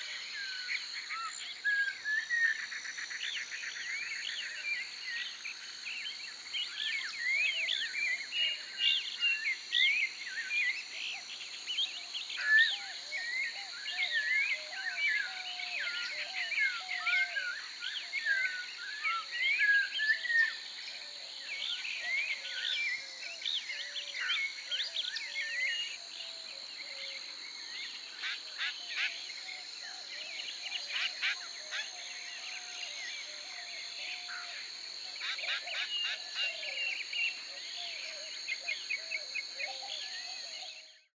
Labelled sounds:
Audubon's Oriole (Icterus graduacauda)